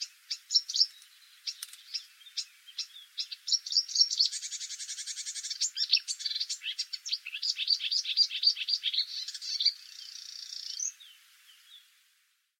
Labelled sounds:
Marsh Warbler (Acrocephalus palustris)
- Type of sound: song